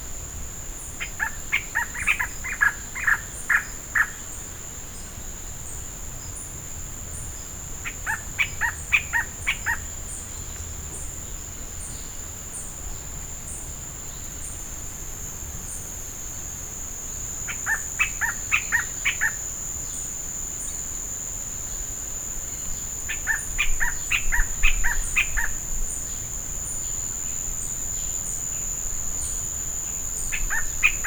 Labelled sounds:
Jet Antbird (Cercomacra nigricans)
- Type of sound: song